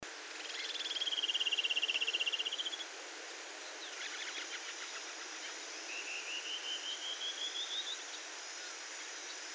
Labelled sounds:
Cinereous Becard (Pachyramphus rufus)
- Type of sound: song
- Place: Ilha de Sto Antoninho, rio Tocantins, Itupiranga, Pará, Brazil
- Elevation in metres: 90
- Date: 2014-08-22 07:30